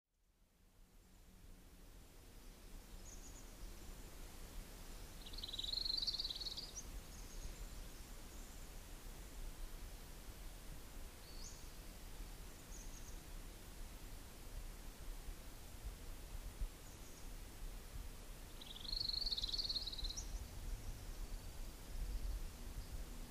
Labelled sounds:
Orange-crowned Warbler (Leiothlypis celata)
- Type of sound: song
- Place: John Dean PP, North Saanich, British Columbia, Canada
- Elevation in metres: 300
- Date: 2012-05-09 11:00